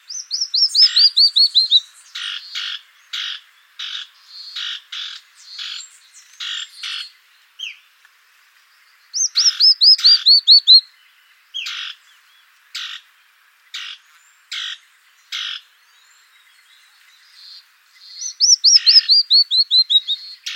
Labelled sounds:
Tropical Gnatcatcher (Polioptila plumbea)
- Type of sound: song
- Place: Riohacha, La Guajira, Colombia
- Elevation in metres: 0
- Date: 2016-12-11 07:30